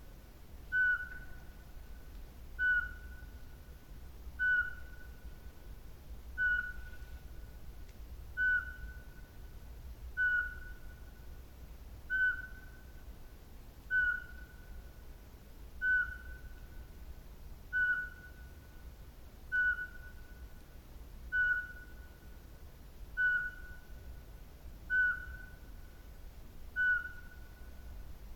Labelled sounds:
Eurasian Pygmy Owl (Glaucidium passerinum)
- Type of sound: song